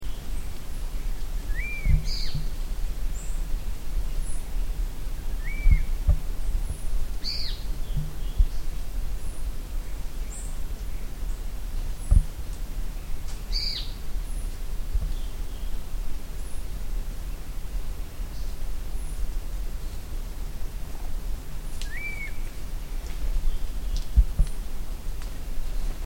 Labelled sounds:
Black Hawk-Eagle (Spizaetus tyrannus)
- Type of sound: song
- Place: Braço Paula Ramos, between Luiz Alves and Massaranduba, Santa Catarina, Brazil
- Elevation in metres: 330
- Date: 2008-08-05
- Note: bird in flight